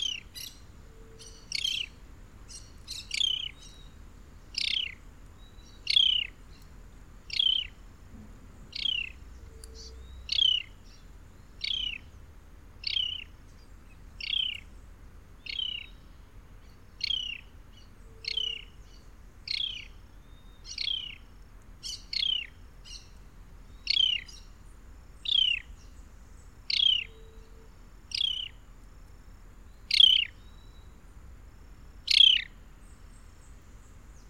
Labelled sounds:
Rufous-sided Crake (Laterallus melanophaius)
- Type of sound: call